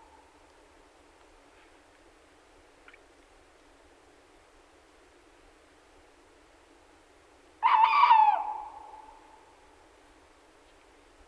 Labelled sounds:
Tawny Owl (Strix aluco)
- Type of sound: song